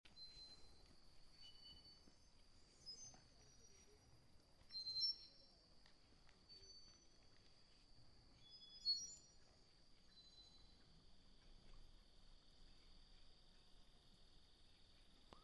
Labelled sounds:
Andean Solitaire (Myadestes ralloides)
- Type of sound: song
- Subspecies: ralloides
- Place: Sacramento, on road La Paz - Coroico (La Paz), Bolivia
- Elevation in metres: 2200
- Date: 2016-09-16 17:30
- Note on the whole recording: Different individual to that in XC354507. Just about everything else had shut up for the evening but this Myadestes was just revelling in its chance to bounce sounds off the nearby cliff face without fear of interruption